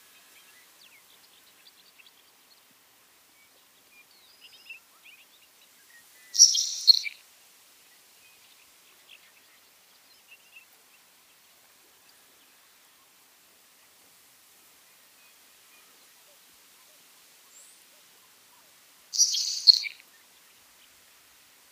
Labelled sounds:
Nelson's Sparrow (Ammospiza nelsoni)
- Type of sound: song